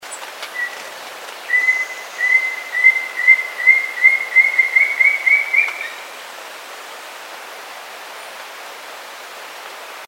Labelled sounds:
Chestnut-naped Antpitta (Grallaria nuchalis)
- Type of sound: song
- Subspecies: nuchalis
- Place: Guacamayos Ridge, Napo, Ecuador
- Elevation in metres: 2150
- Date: 2001-08-24 08:00